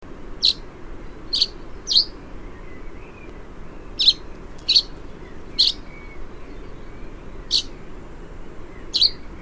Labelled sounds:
Eurasian Crag Martin (Ptyonoprogne rupestris)
- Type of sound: call
- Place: F65 - GEDRE, Ayrues, France
- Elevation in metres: 1200
- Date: 2010-05-29
- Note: With the rumbling of the mountain stream